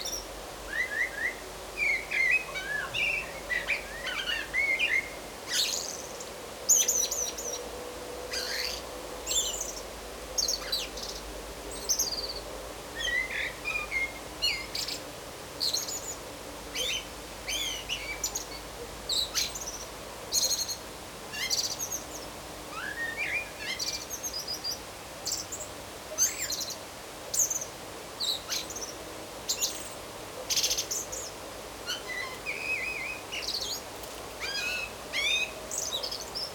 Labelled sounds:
Common Blackbird (Turdus merula)
- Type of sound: subsong